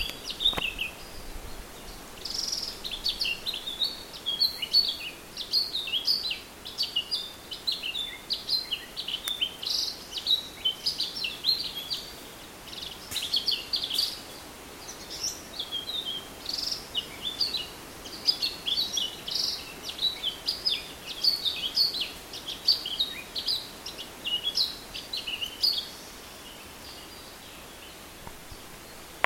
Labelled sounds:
Annobon White-eye (Zosterops griseovirescens)
- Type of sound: song
- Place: Lake Mazafim Annobon Island, Equatorial Guinea
- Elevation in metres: 350
- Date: 2016-10-22 16:00